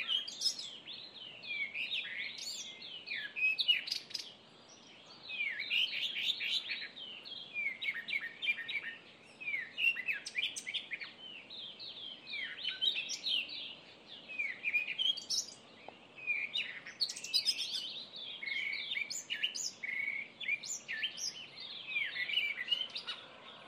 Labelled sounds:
Cape Robin-Chat (Cossypha caffra)
- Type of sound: song